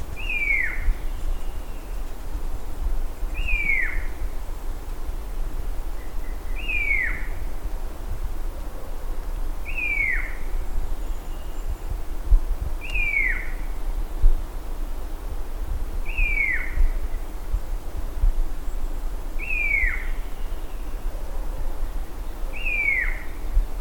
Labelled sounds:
Ocellated Tapaculo (Acropternis orthonyx)
- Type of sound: song